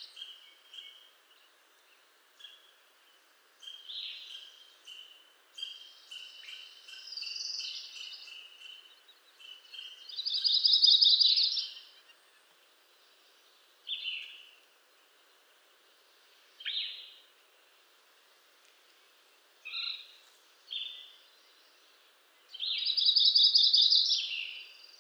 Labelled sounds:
Audubon's Warbler (Setophaga auduboni)
- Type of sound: song